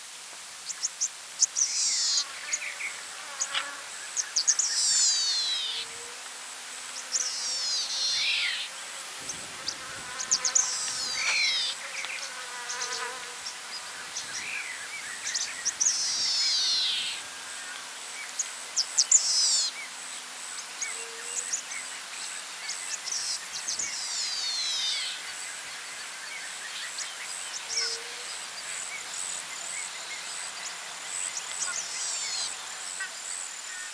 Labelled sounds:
Yellowish Pipit (Anthus lutescens)
- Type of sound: song
- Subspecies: lutescens
- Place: Finca La Bretaña, Vereda Guaracuara, San Luis de Palenque, Casanare, Colombia
- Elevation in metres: 190
- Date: 2012-07-07 10:20
- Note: Es pastizal, en suelo, Sabana, bajo, 15 m delmic.Reference:OHMJPLCA2145